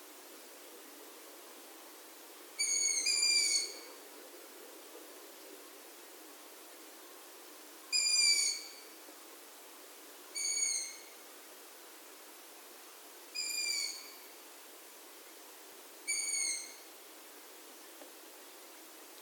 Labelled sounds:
Long-eared Owl (Asio otus)